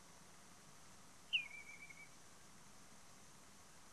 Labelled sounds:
Common Redshank (Tringa totanus)
- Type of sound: nocturnal flight call
- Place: Auburn Road Gardens, Ireland
- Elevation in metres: 50
- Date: 2023-07-19 03:23